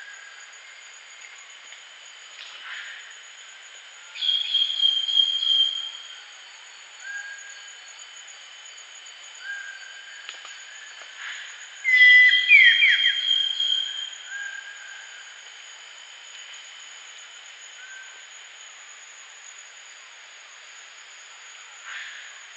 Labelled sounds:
Hook-billed Kingfisher (Melidora macrorrhina)
- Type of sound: song